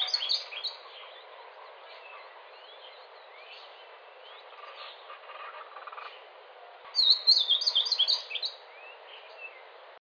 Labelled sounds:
Blue Bunting (Cyanocompsa parellina)
- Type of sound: song